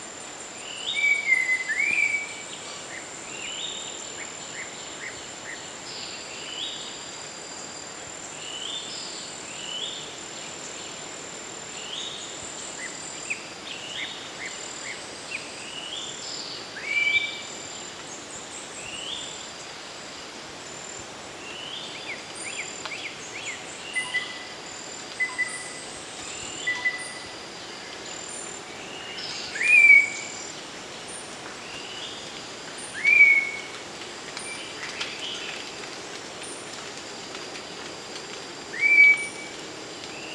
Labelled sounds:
Abbott's Babbler (Malacocincla abbotti)
- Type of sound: song
- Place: Central Catchment Nature Reserve, Singapore
- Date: 2022-01-18 07:36